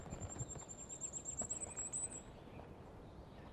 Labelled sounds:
Common Firecrest (Regulus ignicapilla)
- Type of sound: song
- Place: Myslivka, Dolyns'kyi district, Ivano-Frankivsk Oblast, Ukraine
- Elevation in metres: 1300
- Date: 2023-04-29 13:30